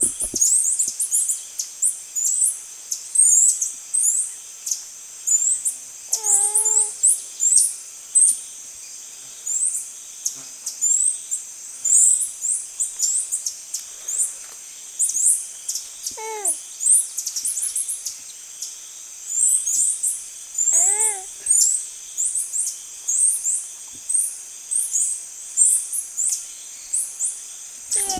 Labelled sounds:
Paradise Tanager (Tangara chilensis)
- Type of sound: call, song
- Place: Roura, Montagne des Chevaux, French Guiana
- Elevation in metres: 110
- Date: 2019-02-16 17:00